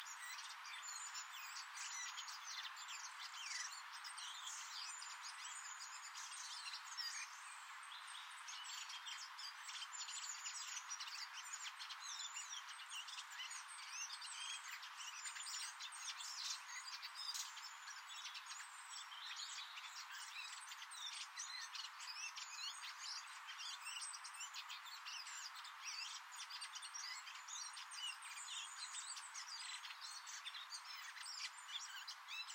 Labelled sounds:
Redwing (Turdus iliacus)
- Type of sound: subsong
- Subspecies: iliacus
- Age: adult
- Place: Great Britain (near London), Greater London, England, United Kingdom
- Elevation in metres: 40
- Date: 2020-11-10 09:00